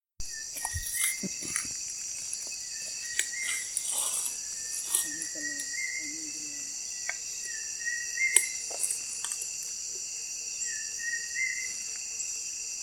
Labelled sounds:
Dusky Long-tailed Cuckoo (Cercococcyx mechowi)
- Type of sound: song
- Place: Ankasa Game Reserve, Ghana
- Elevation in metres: 80
- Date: 2019-11-12 06:00